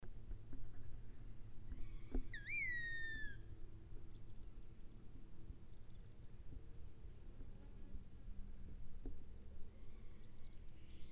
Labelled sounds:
Cinnamon Attila (Attila cinnamomeus)
- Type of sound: call
- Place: Reserva Cuyabeno, Ecuador
- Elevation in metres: 220
- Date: 2017-12-05 16:30
- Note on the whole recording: two call types (one alarm-like near the end of cut) of a bird near a 'putative' nest; two birds (pair) were nervous and deferred to leave a Macrolobium tree and nearby vegetation, often perching less than 1 m above water recorded with in-built microphone of a Zoom H4n